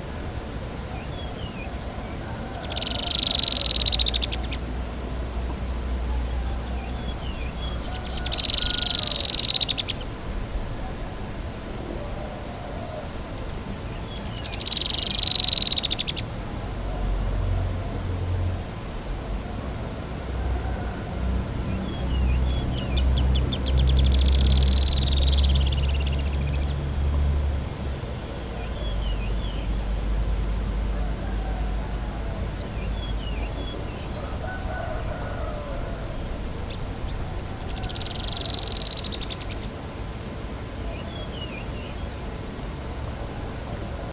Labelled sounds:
Rusty-vented Canastero (Asthenes dorbignyi)